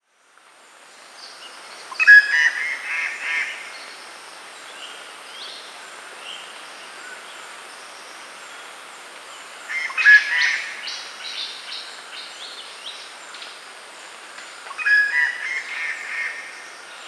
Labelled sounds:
Grey Treepie (Dendrocitta formosae)
- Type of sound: song
- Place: Thi Nuey Station, Thung Yai Naresuan Wildlife Sanctuary, Thailand
- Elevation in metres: 900
- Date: 2017-01-03 10:10